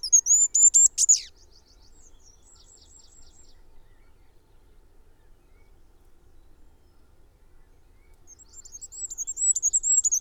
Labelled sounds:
Goldcrest (Regulus regulus)
- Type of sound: song